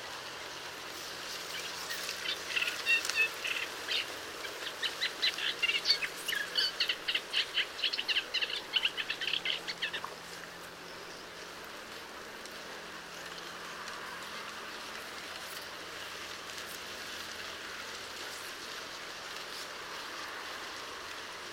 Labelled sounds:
Moustached Warbler (Acrocephalus melanopogon)
- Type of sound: song